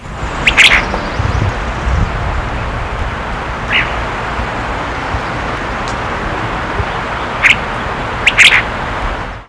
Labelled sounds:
Olivaceous Elaenia (Elaenia mesoleuca)
- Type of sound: song
- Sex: male
- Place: Vale da Ferradura, Canela, Rio Grande do Sul state, Brazil
- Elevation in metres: 700
- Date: 2004-10-01 10:00